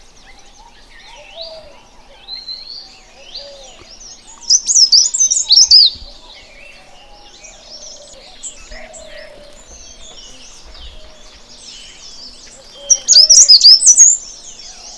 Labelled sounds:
Grey-hooded Warbler (Phylloscopus xanthoschistos)
- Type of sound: song